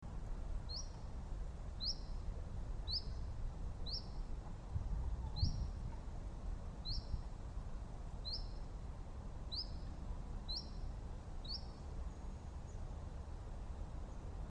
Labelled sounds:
Common Chiffchaff (Phylloscopus collybita)
- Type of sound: call
- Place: Margem do Rio Minho, Vila Nova de Cerveira, Viana do Castelo, Portugal
- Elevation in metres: 20
- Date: 2017-11-18 10:41